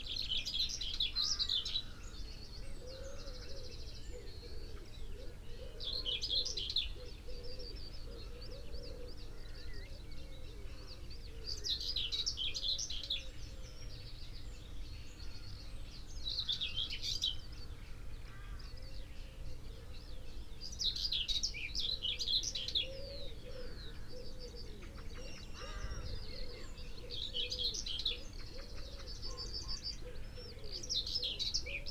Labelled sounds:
Common Whitethroat (Curruca communis)
- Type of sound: song